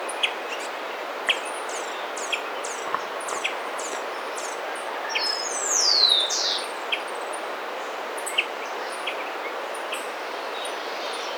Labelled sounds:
Tooth-billed Tanager (Piranga lutea)
- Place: Ukuku Rural Lodge, Juntas, Ibague, Tolima, Colombia @ (4.5585, -75.3275), Colombia
- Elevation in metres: 1900
- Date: 2020-07-16 08:30